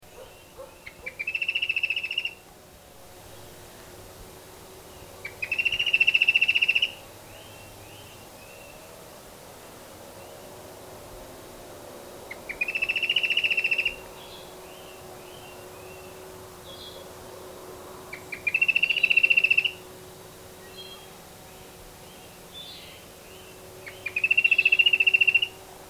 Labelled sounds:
Trilling Gnatwren (Ramphocaenus melanurus)
- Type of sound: song
- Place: El 18, Valle del Caucae, Colombia
- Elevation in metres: 2000
- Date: 2017-08-29 08:00